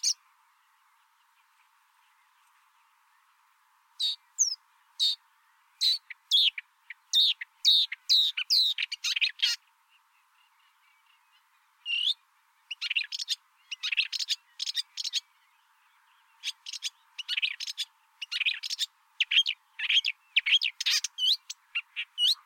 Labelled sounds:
Marsh Warbler (Acrocephalus palustris)
- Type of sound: song